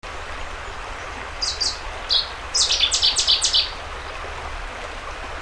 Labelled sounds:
Cetti's Warbler (Cettia cetti)
- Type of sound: song
- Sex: male
- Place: río hornos, segura de la sierra, jaén, andalucía, Spain
- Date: 2017-04-06